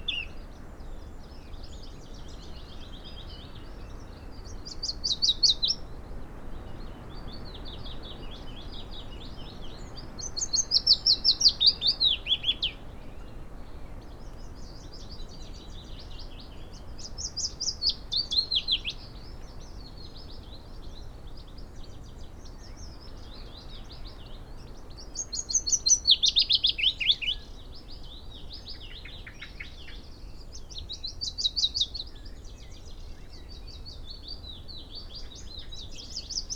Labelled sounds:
Willow Warbler (Phylloscopus trochilus)
- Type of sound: song